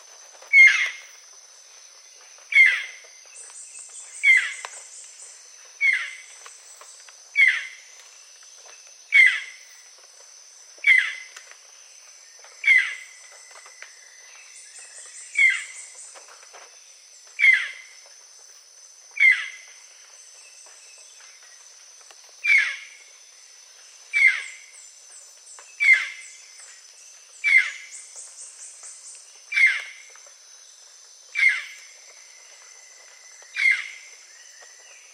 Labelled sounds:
Hombron's Kingfisher (Actenoides hombroni)
- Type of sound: call
- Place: PICOP, Bislig, Mindanao, Philippines
- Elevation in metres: 160
- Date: 2016-05-31 05:30